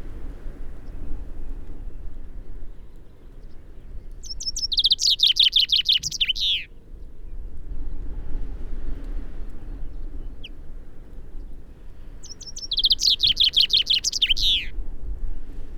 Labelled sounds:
Common Chaffinch (Fringilla coelebs)